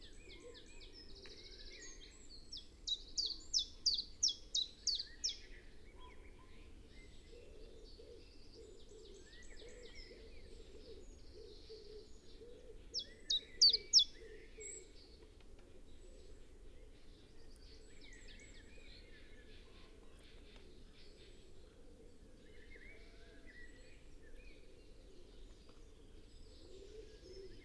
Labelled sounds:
Common Chiffchaff (Phylloscopus collybita)
- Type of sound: song
- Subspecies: collybita
- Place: Ryedale District, (near West Lutton), North Yorkshire, England, United Kingdom
- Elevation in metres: 100
- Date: 2019-04-13 06:41